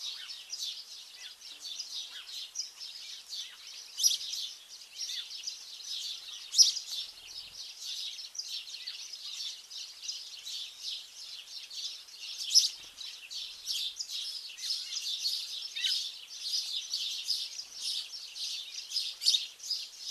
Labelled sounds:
House Sparrow (Passer domesticus)